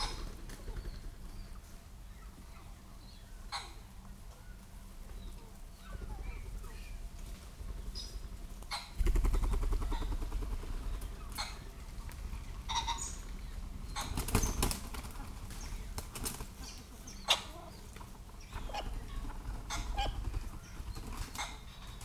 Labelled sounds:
Common Pheasant (Phasianus colchicus)